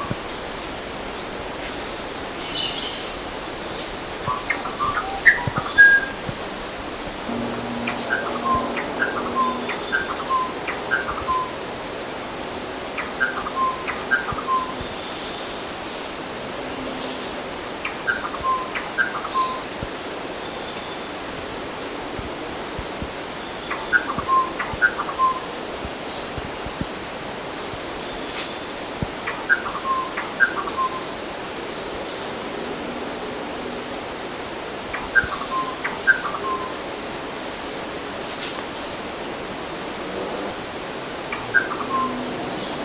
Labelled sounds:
Song Wren (Cyphorhinus phaeocephalus)
- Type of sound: song